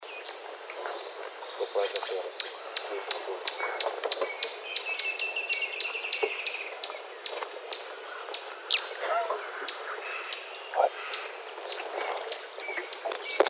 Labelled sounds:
Crimson Topaz (Topaza pella)
- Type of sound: call
- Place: Pousada Rio Azul, PA, Brazil
- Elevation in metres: 220
- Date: 2007-07-31 07:10